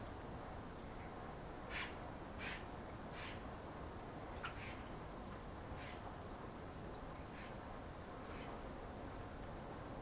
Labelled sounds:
Common Snipe (Gallinago gallinago)
- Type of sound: nocturnal flight call
- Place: Minnertsga, Waadhoeke, Friesland, Netherlands
- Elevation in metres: 0
- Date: 2021-11-26 03:30